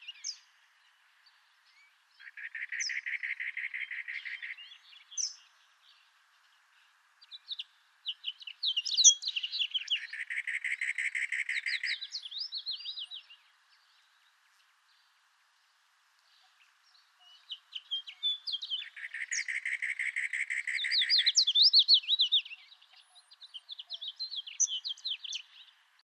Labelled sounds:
Mangrove Warbler (Setophaga petechia)